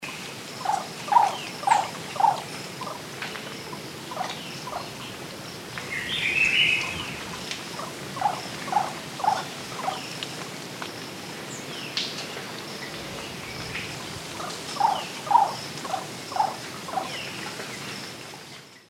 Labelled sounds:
Scaled Dove (Columbina squammata)
- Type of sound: growls
- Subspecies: squammata
- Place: Maraú, BA. Campinho, Brazil
- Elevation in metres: 50
- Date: 2001-01-20 08:30